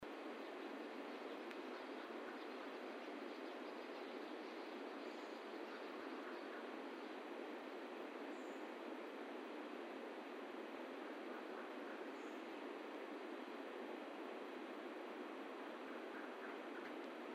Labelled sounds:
Mountain Peacock-Pheasant (Polyplectron inopinatum)
- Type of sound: call
- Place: Genting Highlands, Bentong, Selangor, Malaysia
- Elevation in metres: 1700
- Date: 2014-11-30 07:11
- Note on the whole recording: Birds seen in the area, but not actually calling. This may be an alarm or contact call. The same bird as XC206652